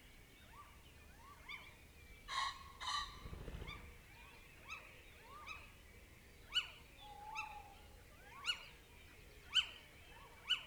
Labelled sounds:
Little Owl (Athene noctua)